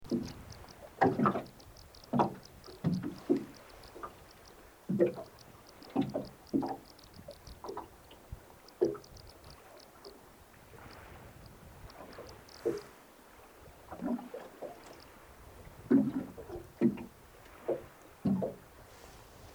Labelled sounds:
Craveri's Murrelet (Synthliboramphus craveri)
- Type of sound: call
- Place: Close to Isla San Pedro Martir, Mexico
- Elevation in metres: -180
- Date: 2014-02-04 14:00
- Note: Three individuals sitting on the water. There is some noise from the boat